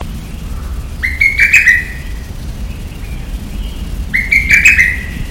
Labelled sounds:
Lesser Cuckoo (Cuculus poliocephalus)
- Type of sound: song
- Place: Hong Kong, China
- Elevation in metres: 200
- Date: 2021-06-27 10:30